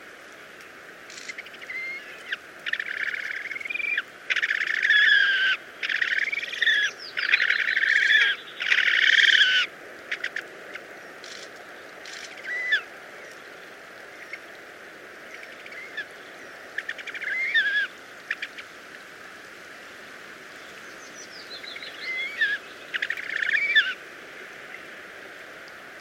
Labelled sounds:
Horned Grebe (Podiceps auritus)
- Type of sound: call, song
- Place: Balsfjord, Troms, Norway
- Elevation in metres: 220
- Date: 2013-05-26 09:00
- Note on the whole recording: Filtered in Audacity